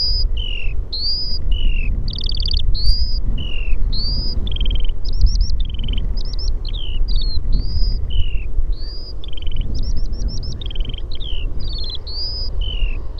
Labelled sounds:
Eurasian Skylark (Alauda arvensis)
- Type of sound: song